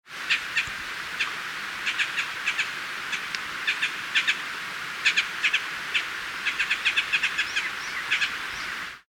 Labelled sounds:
Colombian Mountain Grackle (Macroagelaius subalaris)